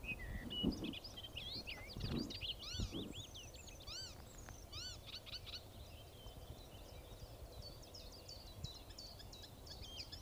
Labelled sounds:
Marsh Warbler (Acrocephalus palustris)
- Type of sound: song
- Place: Lexmond, Vijfheerenlanden, Zuid-Holland, Netherlands
- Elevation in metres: 0
- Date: 2020-05-10 9:00